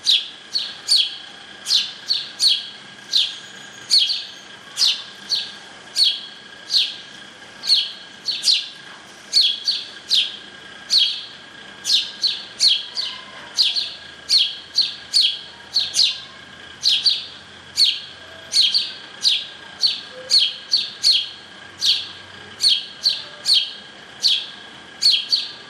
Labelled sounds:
House Sparrow (Passer domesticus)
- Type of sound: call